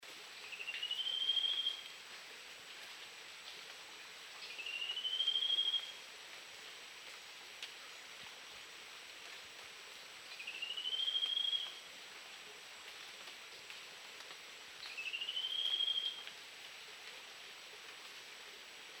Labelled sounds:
Trilling Gnatwren (Ramphocaenus melanurus)
- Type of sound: song
- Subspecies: panamensis
- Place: Pipeline Road, Colon, Panama
- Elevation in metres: 100
- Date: 2010-12-26 10:47